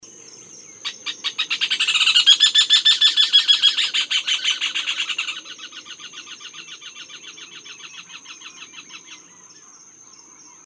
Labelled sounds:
Rufous Hornero (Furnarius rufus)
- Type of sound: song
- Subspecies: commersoni
- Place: Passo do Lontra, Pantanal de Miranda, MS, Brazil
- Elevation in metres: 90
- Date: 2000-01-15 06:00